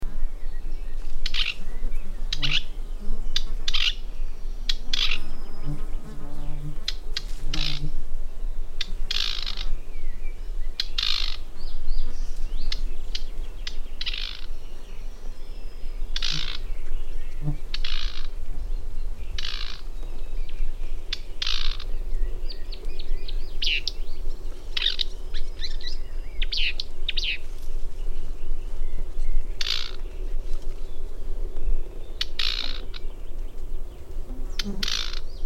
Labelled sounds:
Marsh Warbler (Acrocephalus palustris)
- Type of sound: alarm call, call
- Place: Knyszyn Forest (near Łukiany), Podlaskie Voivodeship, Poland
- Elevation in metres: 140
- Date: 2013-06-24 14:00
- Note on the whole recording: Same bird as in XC139981 Bird recorded in shrubs/reeds near wet meadow. Probably near the nest because it was very nervous. Bird had spotted throat and upper part of chest. I havent seen any crown stripe. From one side this could be the Acrocephalus schoenobaenus beacuse of the spotted throat and chest. On the other hand i havent seen any stripe on the crown and this could indicate the Acrocephalus scirpaceus... Im confused